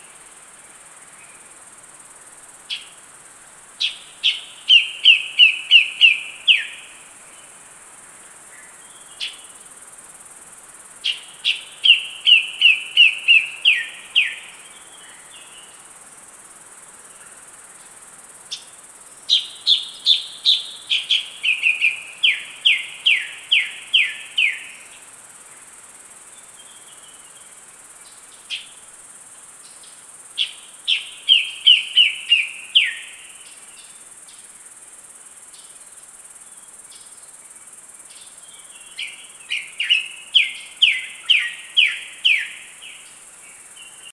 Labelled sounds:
Sharpe's Greenbul (Phyllastrephus alfredi)
- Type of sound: song